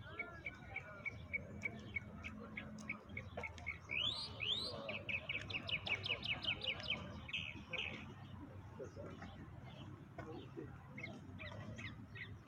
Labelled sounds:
White-banded Mockingbird (Mimus triurus)
- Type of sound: song